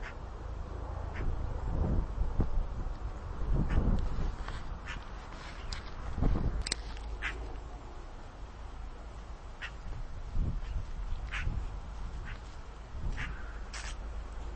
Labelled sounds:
Eurasian Magpie (Pica pica)
- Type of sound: song